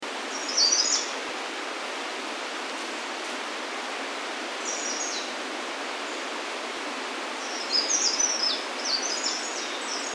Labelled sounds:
Mountain Leaf Warbler (Phylloscopus trivirgatus)
- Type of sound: song
- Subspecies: trivirgatus
- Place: Gunung Gede National Park, Java, Indonesia
- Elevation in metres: 1800
- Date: 2012-11-05 08:50